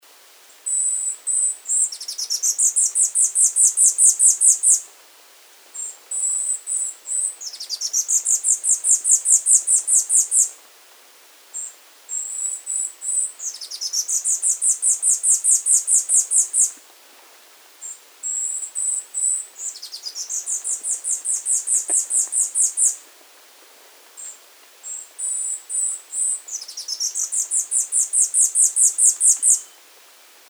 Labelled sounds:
Tanager Finch (Oreothraupis arremonops)
- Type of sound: song
- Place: Tandayapa Valley, Pichincha, Ecuador
- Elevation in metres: 2250
- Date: 2001-01-09 06:30